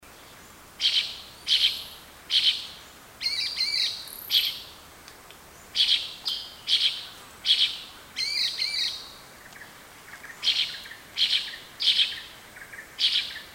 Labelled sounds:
Sultan Tit (Melanochlora sultanea)
- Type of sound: call
- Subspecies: flavocristata
- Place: Kaeng Krachan National Park, KM 7-12, Phetchaburi, Thailand
- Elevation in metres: 340
- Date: 2012-12-15 10:45
- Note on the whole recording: Small, noisy flock in treetops along the road around km 12 (location marker not exact). Two call types